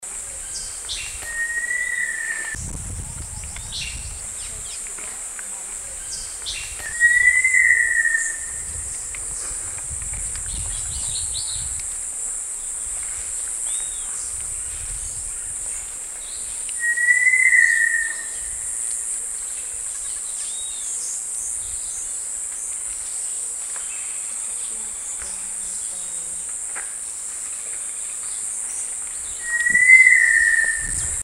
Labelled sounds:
Little Tinamou (Crypturellus soui)
- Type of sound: song
- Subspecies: modestus
- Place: Rincon, Puntarenas, Costa Rica
- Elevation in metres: 0
- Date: 2012-07-03
- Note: Singing from hillside forest next to the road